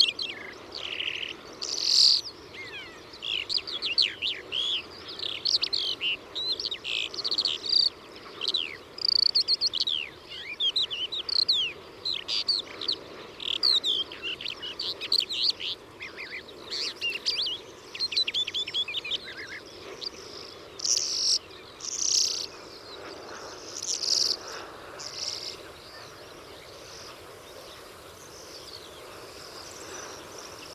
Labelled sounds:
Calandra Lark (Melanocorypha calandra)
- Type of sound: song